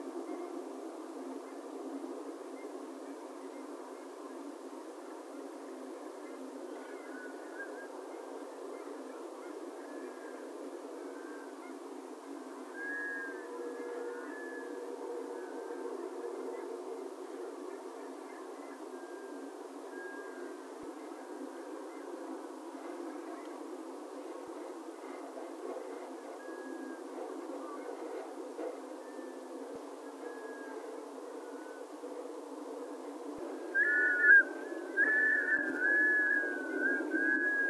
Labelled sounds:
Black Scoter (Melanitta americana)